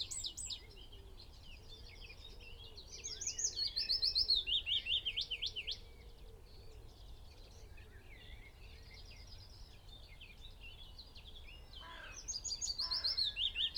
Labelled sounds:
Willow Warbler (Phylloscopus trochilus)
- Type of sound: song